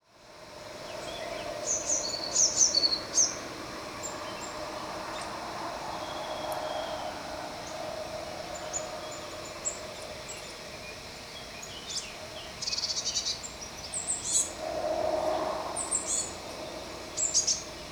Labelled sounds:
Eurasian Blue Tit (Cyanistes caeruleus)
- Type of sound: call
- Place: Ribeira da Assêca - Ponte São Domingos, Tavira, Faro, Portugal
- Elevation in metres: 10
- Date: 2022-07-11 06:58